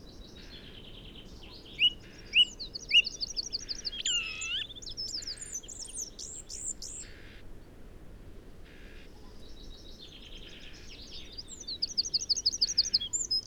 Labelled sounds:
Song Thrush (Turdus philomelos)
- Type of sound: song